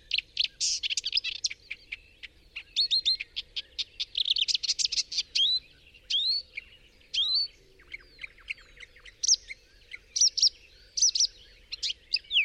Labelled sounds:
Marsh Warbler (Acrocephalus palustris)
- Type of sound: song